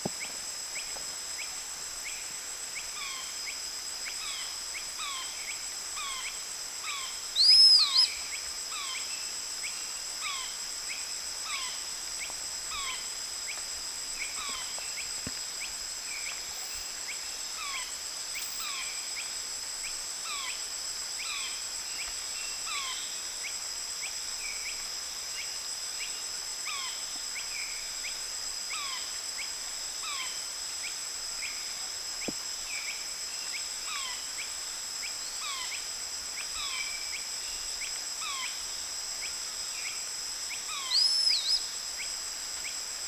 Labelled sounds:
Double-toothed Kite (Harpagus bidentatus)